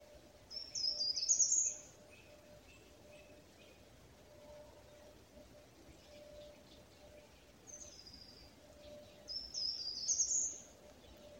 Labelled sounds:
Short-toed Treecreeper (Certhia brachydactyla)
- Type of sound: song
- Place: Klokočevik, Općina Garčin, Brodsko-posavska županija, Croatia
- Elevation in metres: 150
- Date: 2021-01-29 09:30